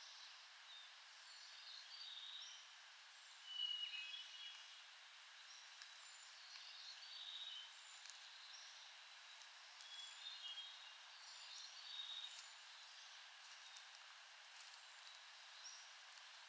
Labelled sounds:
Hermit Thrush (Catharus guttatus)
- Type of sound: song